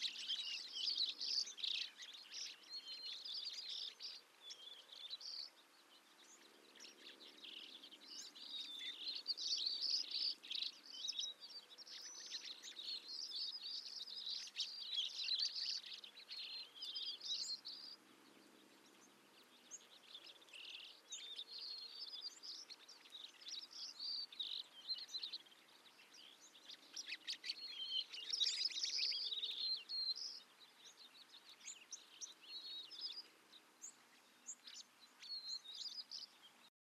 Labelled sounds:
White-crowned Sparrow (Zonotrichia leucophrys)
- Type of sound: song